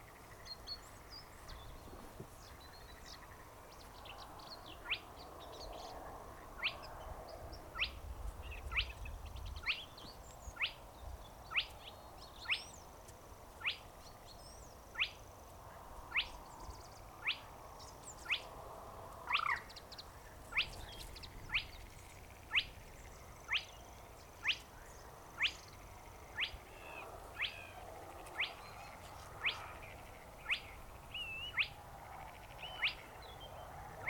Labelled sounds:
Spotted Crake (Porzana porzana)
- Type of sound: song
- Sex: male
- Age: adult
- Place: Arrondissement d'Abbeville (near Forest-Montiers), Somme, Hauts-de-France, France
- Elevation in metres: 0
- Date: 2021-06-22 22:45